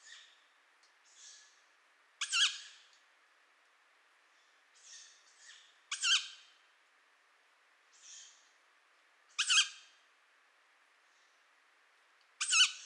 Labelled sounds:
Tawny Owl (Strix aluco)
- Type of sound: begging call